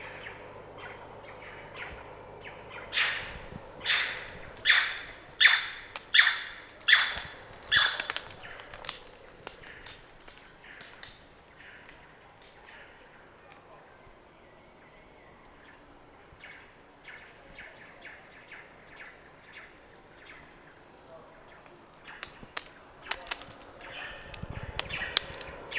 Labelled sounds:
Crested Coua (Coua cristata)
- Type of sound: call